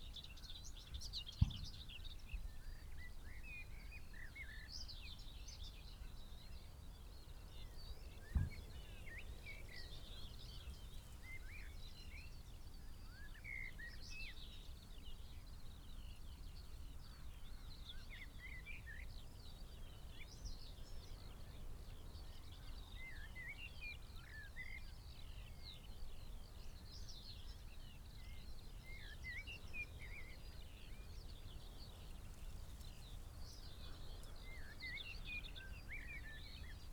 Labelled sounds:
Common Whitethroat (Curruca communis)
- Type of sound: song